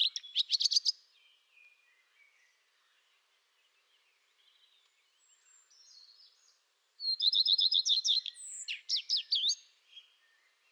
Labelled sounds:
Common Redstart (Phoenicurus phoenicurus)
- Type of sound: song